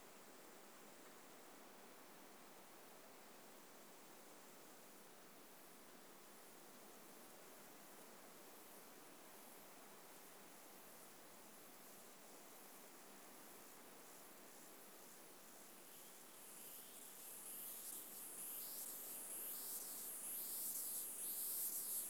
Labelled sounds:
Stripe-winged Grasshopper (Stenobothrus lineatus)
- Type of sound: calling song